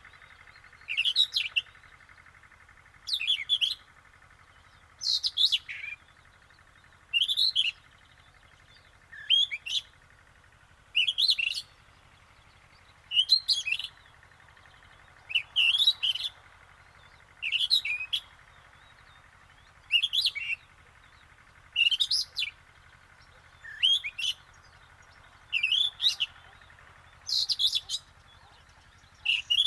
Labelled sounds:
Rufous-tailed Scrub Robin (Cercotrichas galactotes)
- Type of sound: song